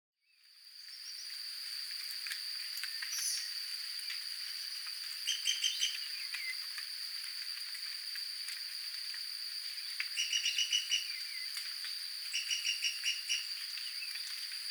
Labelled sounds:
Scale-crested Pygmy Tyrant (Lophotriccus pileatus)
- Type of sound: call, song
- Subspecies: squamaecrista
- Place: Mindo (near San Carlos), San Miguel de los Bancos, Pichincha, Ecuador
- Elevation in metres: 1400
- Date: 2021-12-19 07:30
- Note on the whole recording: Two individuals were vocalising frequently, but the second bird is only audible in the background of this recording. Presumably they were a pair, mainly giving contact calls, but towards the end of the recording two song phrases from the more distant bird are audible. Same pair of birds as in recording XC697860 and XC697892. Editing: 0-1800 Hz was deamplified using a FFT filter and the recording was normalised to -3 dB. In addition, a 2.0 second fade in/out was added